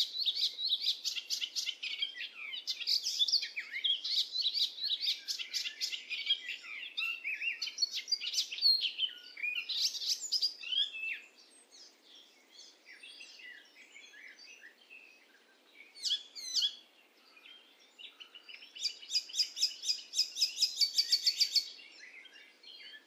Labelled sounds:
Icterine Warbler (Hippolais icterina)
- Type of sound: song